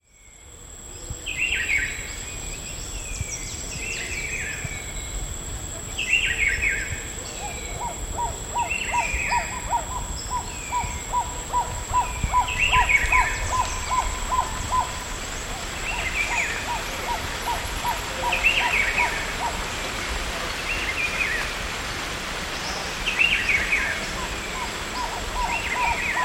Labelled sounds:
Black-tailed Trogon (Trogon melanurus)
- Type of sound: song
- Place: Rio Grande forest reserve, Bolívar, Venezuela
- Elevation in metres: 160
- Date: 2015-02-06 00:00